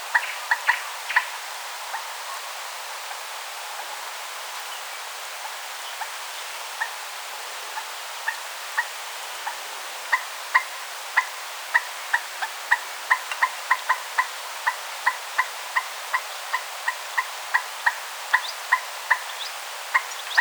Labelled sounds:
Common Moorhen (Gallinula chloropus)
- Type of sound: call